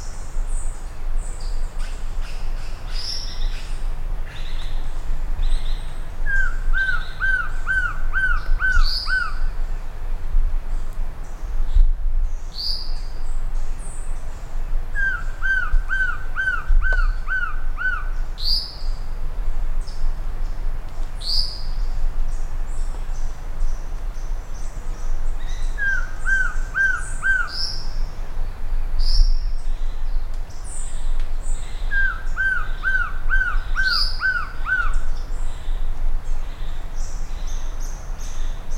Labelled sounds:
Black-throated Trogon (Trogon rufus)
- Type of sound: song